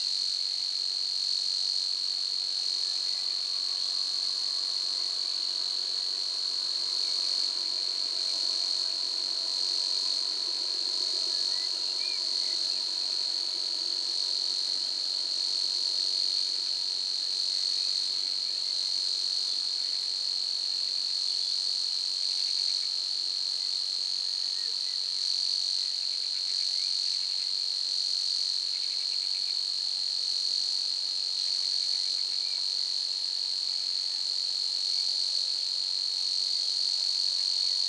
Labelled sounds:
Savi's Warbler (Locustella luscinioides)